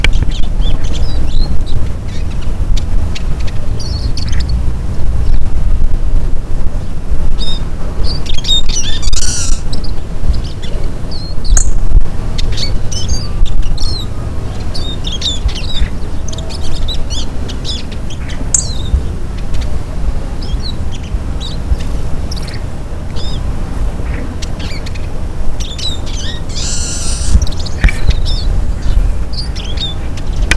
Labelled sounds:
Eurasian Siskin (Spinus spinus)
- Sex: female, male
- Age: adult
- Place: Bisceglie, Provincia di Barletta-Andria-Trani, Puglia, Italy
- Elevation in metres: 10
- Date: 2023-11-08 11:30
- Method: in the hand
- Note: Flock of about 15 birds feeding on bushes